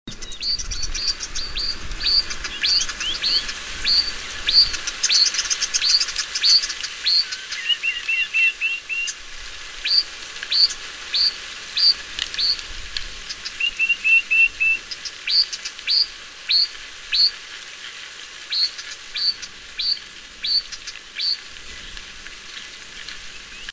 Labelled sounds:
Red-faced Cisticola (Cisticola erythrops)
- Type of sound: song
- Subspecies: erythrops
- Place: coastal plains between Elmina and Komenda, Ghana
- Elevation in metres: 7
- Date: 2016-01-14 17:20